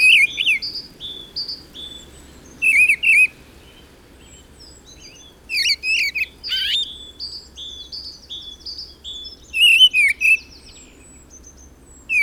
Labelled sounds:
Mistle Thrush (Turdus viscivorus)
- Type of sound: song